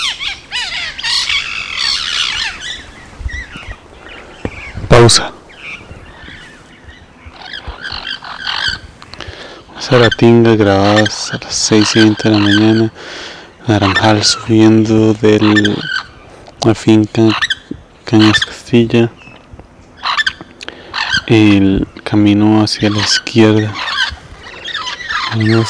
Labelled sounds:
White-fronted Amazon (Amazona albifrons)
- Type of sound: call